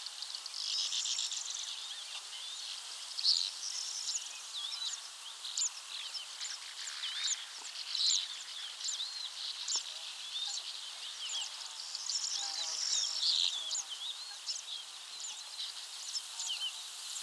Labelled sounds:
Corn Bunting (Emberiza calandra)